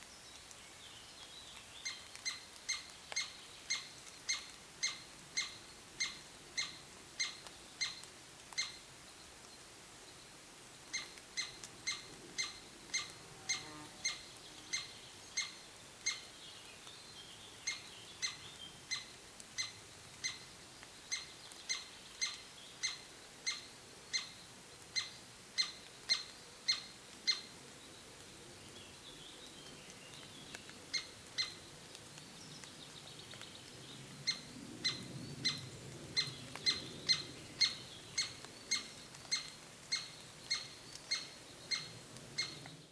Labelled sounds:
Eurasian Three-toed Woodpecker (Picoides tridactylus)
- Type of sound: begging call